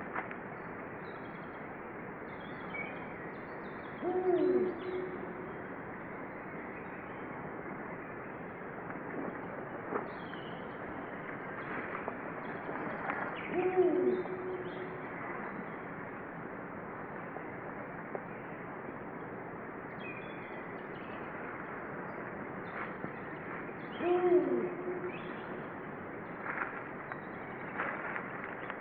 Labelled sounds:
Eurasian Eagle-Owl (Bubo bubo)
- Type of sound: song